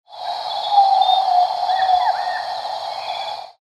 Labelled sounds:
Yellow-legged Tinamou (Crypturellus noctivagus)
- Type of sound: song
- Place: Itanhaém, Sao Paulo, Brazil
- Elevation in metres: 0
- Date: 2004-08-11 17:30
- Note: ID certainty 100%. (Archiv. tape 335 side B track 11 seq. A)